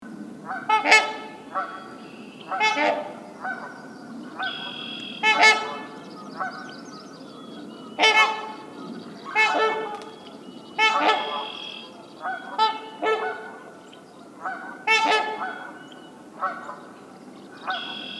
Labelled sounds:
Trumpeter Swan (Cygnus buccinator)
- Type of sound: call
- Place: Rapids Lake Unit, Minnesota Valley NWR, Carver County, Minnesota, United States
- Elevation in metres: 260
- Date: 2018-05-05 09:00
- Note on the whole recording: Two birds along the shore agitated by our presence